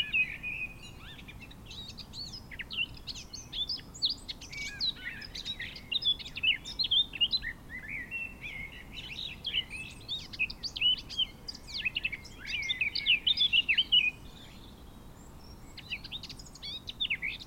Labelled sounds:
Eurasian Blackcap (Sylvia atricapilla)
- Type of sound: song